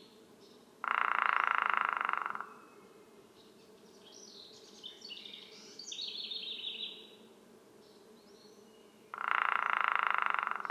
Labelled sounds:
Hairy Woodpecker (Leuconotopicus villosus)
- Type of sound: drumming